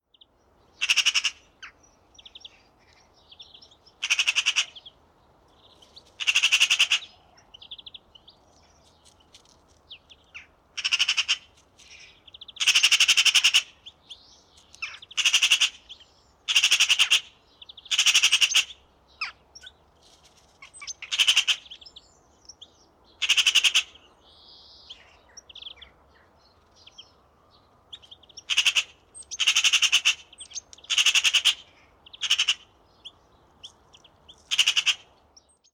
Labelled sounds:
Eurasian Magpie (Pica pica)
- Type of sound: call
- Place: Umeå stad, Västerbottens län, Sweden
- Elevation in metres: 10
- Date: 2021-02-06 09:00